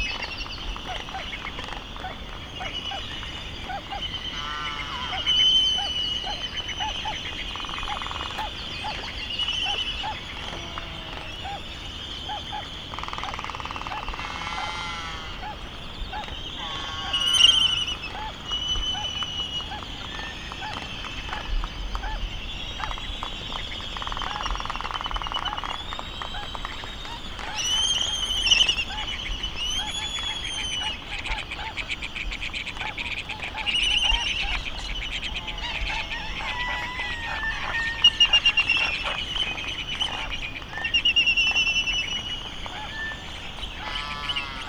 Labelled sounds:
Laysan Duck (Anas laysanensis)
- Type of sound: call